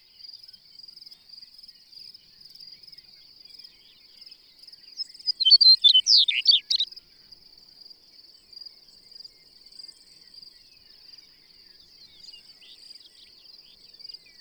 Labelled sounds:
Chestnut-collared Longspur (Calcarius ornatus)
- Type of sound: song